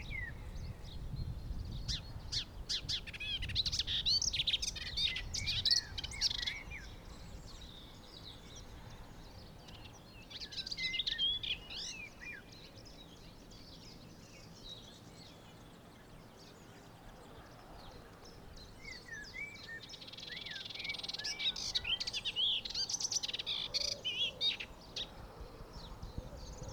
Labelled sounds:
Melodious Warbler (Hippolais polyglotta)
- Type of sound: song